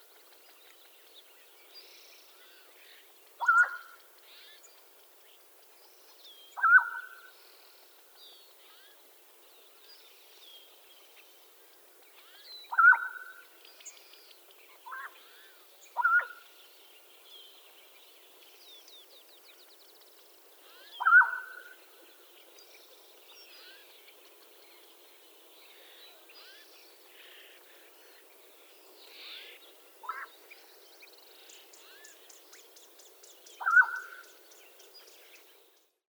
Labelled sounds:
Mountain Quail (Oreortyx pictus)